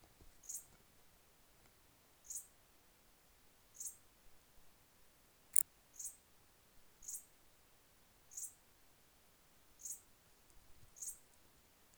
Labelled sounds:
Dark Bush-cricket (Pholidoptera griseoaptera)
- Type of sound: calling song
- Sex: male
- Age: adult
- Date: 2008-09-02 01:00
- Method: studio recording
- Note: original filename: PHGR0801.wav, in großem Droso-Gefäß; Mikro im Gefäß; im Hintergrund Ph. transsylvanica; 4 Verse in 30 min